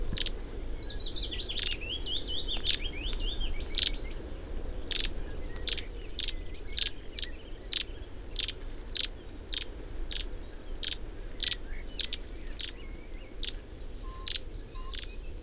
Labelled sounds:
Long-tailed Tit (Aegithalos caudatus)
- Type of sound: call
- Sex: female, male
- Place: Ryedale District (near Helperthorpe), North Yorkshire, England, United Kingdom
- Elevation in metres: 80
- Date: 2011-05-14 07:07
- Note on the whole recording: Long-tailed tit calls ... not filtered ... parabolic